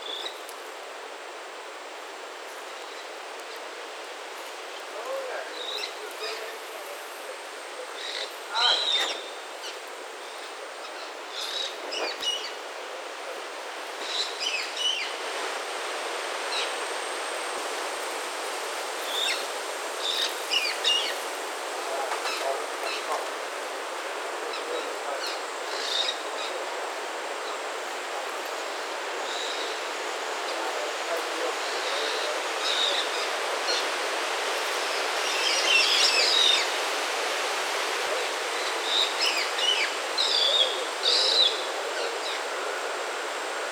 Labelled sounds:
White-bellied Parrot (Pionites leucogaster)
- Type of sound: song